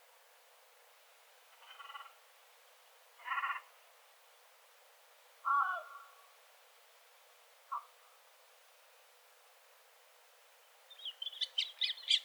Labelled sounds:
Great Crested Grebe (Podiceps cristatus)